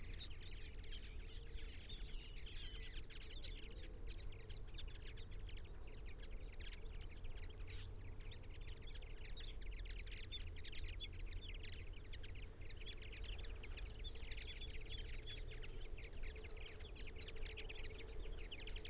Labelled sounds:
Common Linnet (Linaria cannabina)
- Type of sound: call, flight call
- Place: Ryedale District (near Helperthorpe), North Yorkshire, England, United Kingdom
- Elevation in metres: 80
- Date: 2017-01-07 08:20
- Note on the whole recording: Linnet calls ... not filtered ... parabolic ... background noise